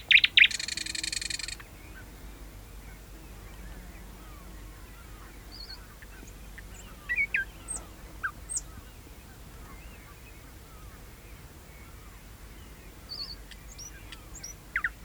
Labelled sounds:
Thrush Nightingale (Luscinia luscinia)
- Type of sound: song